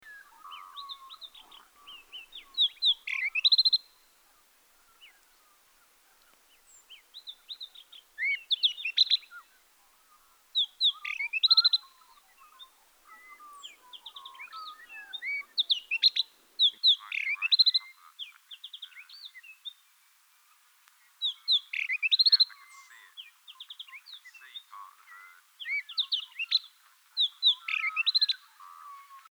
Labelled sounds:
Rufous Fieldwren (Calamanthus campestris)
- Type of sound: song
- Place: Little Desert, Hindmarsh Shire, Victoria, Australia
- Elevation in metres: 160
- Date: 2015-10-19 07:00
- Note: Same bird as XC407677